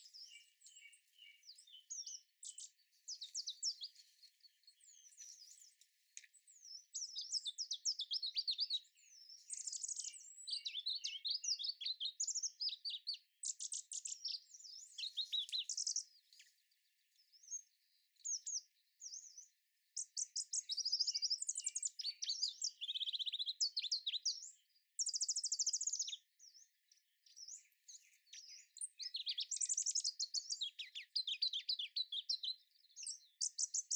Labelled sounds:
Pallas's Leaf Warbler (Phylloscopus proregulus)
- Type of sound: song